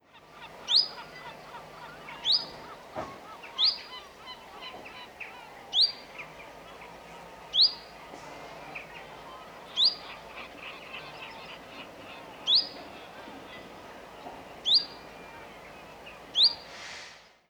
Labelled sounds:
Common Chiffchaff (Phylloscopus collybita)
- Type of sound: call
- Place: Iles du Frioul, Marseille, Bouches-du-Rhône, Provence-Alpes-Côte d'Azur, France
- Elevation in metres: 10
- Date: 2020-10-06 08:00